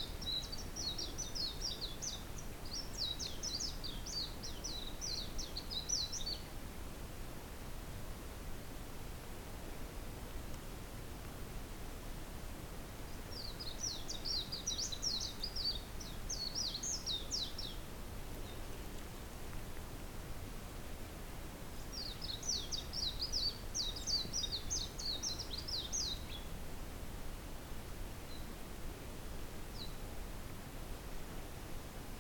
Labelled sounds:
Warbling White-eye (Zosterops japonicus)
- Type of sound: song